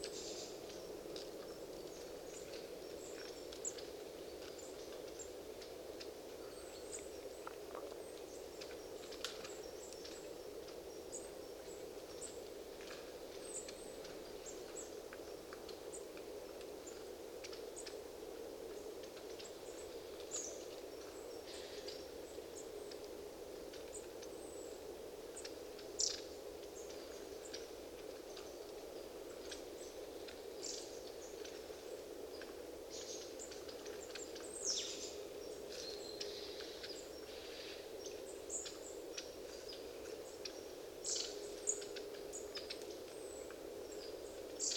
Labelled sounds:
Long-tailed Tit (Aegithalos caudatus)